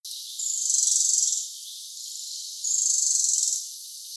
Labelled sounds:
Swynnerton's Robin (Swynnertonia swynnertoni)
- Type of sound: alarm call, call
- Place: Vikongwa camp and general area, Ndundulu, Udzungwa Mts, Tanzania
- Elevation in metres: 1385
- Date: 2018-11-03 15:50
- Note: Volume increase and aggressive high pass filter applied using Audacity